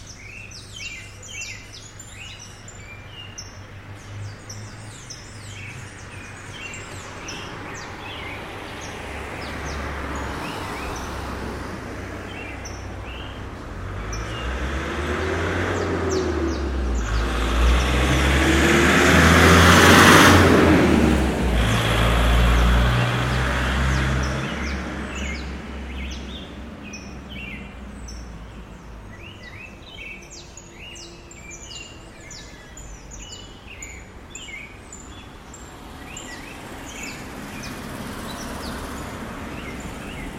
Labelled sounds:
Black-billed Thrush (Turdus ignobilis)
- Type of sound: dawn song